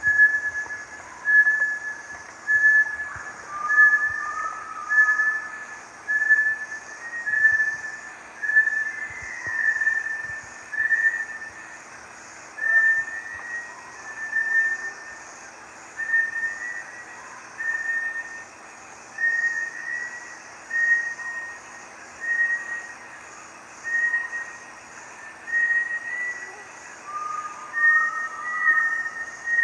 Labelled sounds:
Bartlett's Tinamou (Crypturellus bartletti)